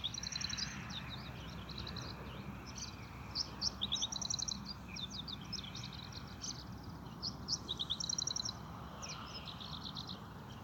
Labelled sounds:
Horsfield's Bush Lark (Mirafra javanica)
- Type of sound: dawn song